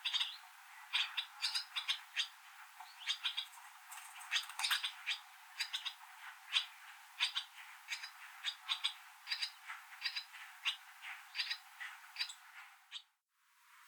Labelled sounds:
Barn Swallow (Hirundo rustica)
- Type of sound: Begging calls